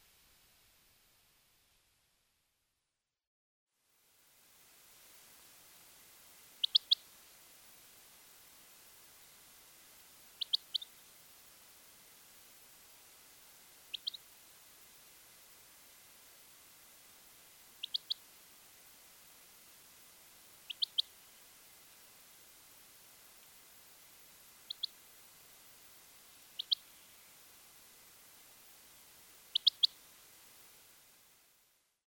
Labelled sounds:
Chocolate-vented Tyrant (Neoxolmis rufiventris)